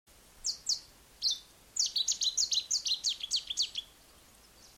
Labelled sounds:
Cetti's Warbler (Cettia cetti)
- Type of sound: song
- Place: brazo del este, sevilla, andalucía, Spain
- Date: 2015-11-13